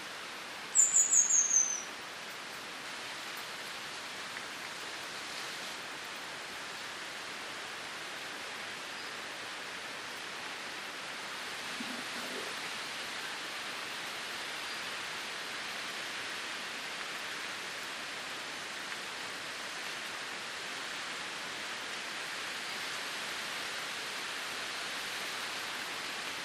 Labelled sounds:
Pin-tailed Manakin (Ilicura militaris)
- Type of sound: song
- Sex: male
- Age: adult
- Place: Pirenópolis, Goiás, Sítio lavrinhas, Brazil
- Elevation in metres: 1100
- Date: 2021-12-27 9:54
- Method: in the hand